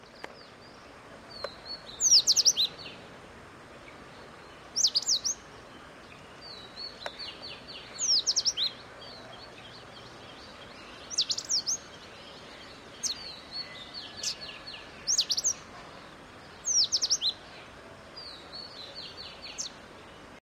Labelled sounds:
Indian Robin (Copsychus fulicatus)
- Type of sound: call
- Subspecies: cambaiensis
- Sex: male
- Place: Durgapur, Bardhaman, West Bengal, India
- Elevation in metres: 80
- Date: 2014-03-28 6:32